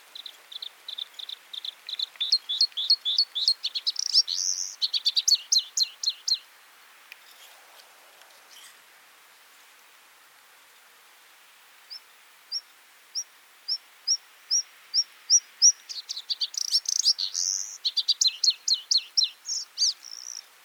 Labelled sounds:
Bluethroat (Luscinia svecica)